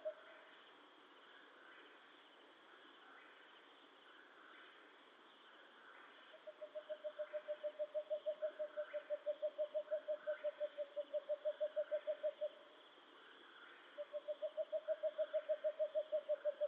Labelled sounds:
Whiskered Screech Owl (Megascops trichopsis)
- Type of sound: song